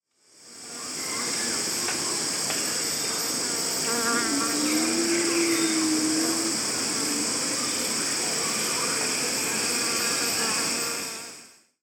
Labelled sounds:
Purple-tailed Imperial Pigeon (Ducula rufigaster)
- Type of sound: song
- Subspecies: rufigaster
- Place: near Malagufuk, Klasow Valley, Sorong, Papua Barat, Indonesia
- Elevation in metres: 100
- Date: 2019-08-19 16:30
- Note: A few isolated calls like this were recorded over the space of about 5 minutes. The frequency and profile seem a reasonable match for Purple-tailed Imperial Pigeon which is frequently encountered in this area